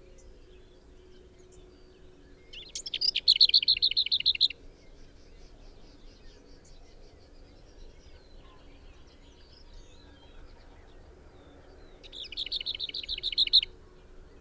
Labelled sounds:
Lesser Whitethroat (Curruca curruca)
- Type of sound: song